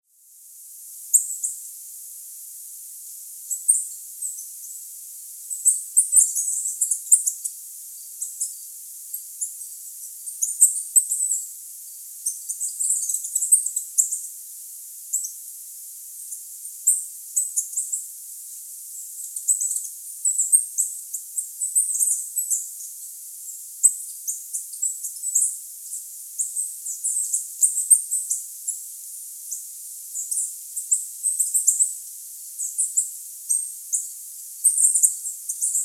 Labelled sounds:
Red-necked Tanager (Tangara cyanocephala)
- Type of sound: song
- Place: Nucleo Picinguaba, Ubatuba, Sao Paulo, Brazil
- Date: 2004-02-17